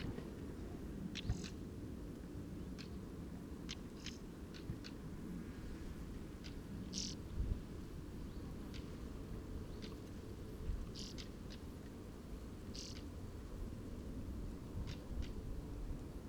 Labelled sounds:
European Stonechat (Saxicola rubicola)
- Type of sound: begging call, call
- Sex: female, male
- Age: juvenile
- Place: La Chapelle-Moulière, Vienne, Nouvelle-Aquitaine, France
- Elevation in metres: 120
- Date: 2016-08-14 11:30
- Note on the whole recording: 1 juvenile, 2 adults